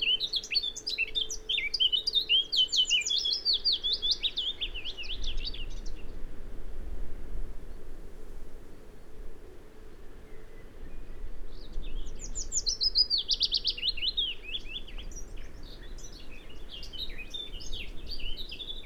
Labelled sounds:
Willow Warbler (Phylloscopus trochilus)
- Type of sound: song